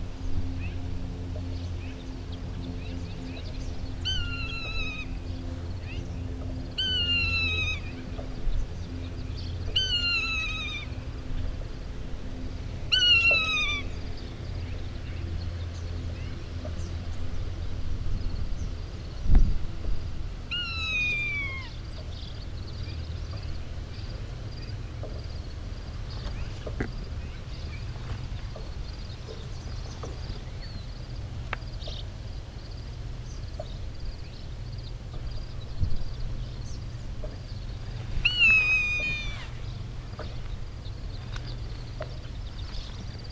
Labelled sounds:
Swainson's Hawk (Buteo swainsoni)
- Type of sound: call